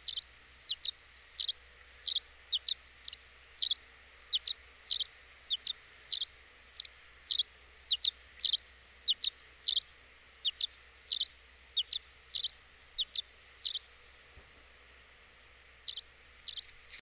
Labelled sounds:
Tree Swallow (Tachycineta bicolor)
- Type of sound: dawn song